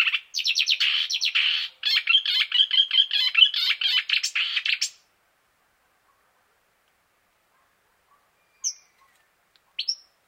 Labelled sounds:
Marsh Warbler (Acrocephalus palustris)
- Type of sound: song